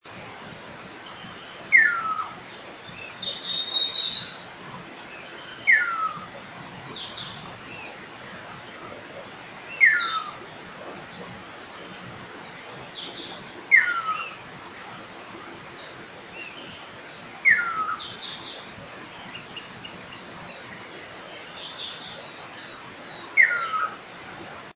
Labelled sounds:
Chestnut-crowned Antpitta (Grallaria ruficapilla)
- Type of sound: song
- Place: Quebrada Shambo, Zona Reservada Laquipampa, Ferrenafe, Lambayeque, Peru
- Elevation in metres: 1400
- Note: duet?